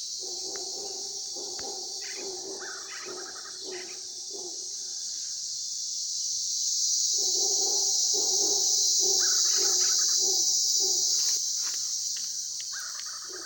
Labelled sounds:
Black-crowned Antshrike (Thamnophilus atrinucha)
- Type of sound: call